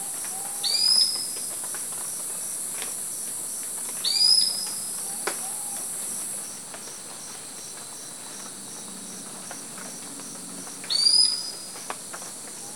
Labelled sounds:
Semiplumbeous Hawk (Leucopternis semiplumbeus)
- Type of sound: call
- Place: La Selva Biological Station, Sarapiqui, Heredia, Costa Rica
- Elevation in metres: 60
- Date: 2019-07-19 10:30
- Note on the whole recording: Same bird as in XC489604 and XC489603 (time corrected)